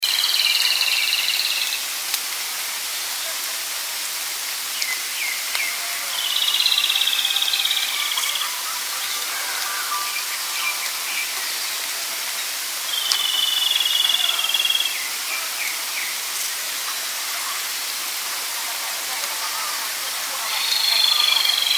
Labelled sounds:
Rufous-tailed Robin (Larvivora sibilans)
- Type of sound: song
- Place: Gung Dong, Daejeon, South Korea
- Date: 2011-05-12 08:30
- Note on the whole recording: Added via Stuart Fisher. One of many migrants